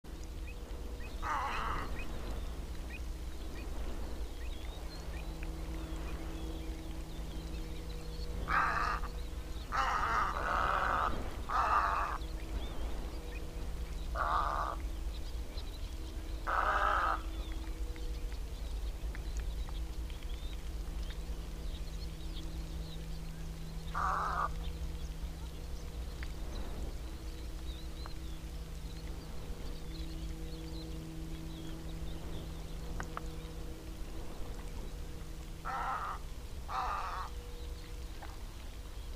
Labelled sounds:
Little Egret (Egretta garzetta)
- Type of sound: call
- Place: salinas de bonanza, sanlúcar de barrameda, cádiz, andalucía, Spain
- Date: 2016-06-18